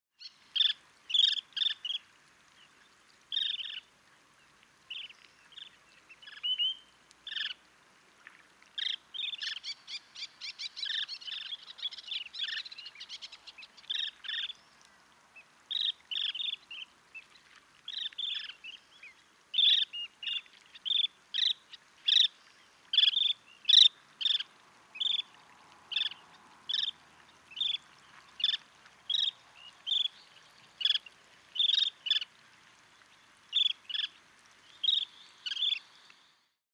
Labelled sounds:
Lesser Sand Plover (Charadrius mongolus)